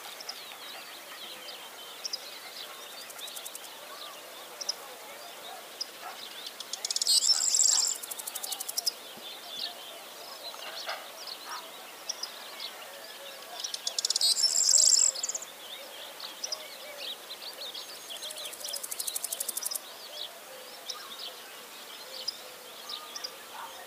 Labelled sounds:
Corn Bunting (Emberiza calandra)
- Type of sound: call, song
- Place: Tierra de Barros (near Hornachos), Badajoz, Extremadura, Spain
- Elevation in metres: 550
- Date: 2020-05-03 20:30